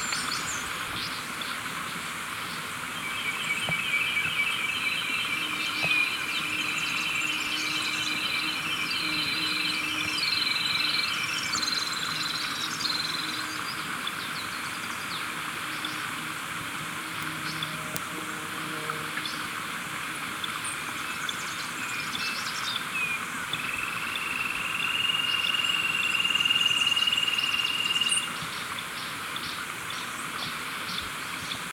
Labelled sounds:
Rufous Wren (Cinnycerthia unirufa)
- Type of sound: song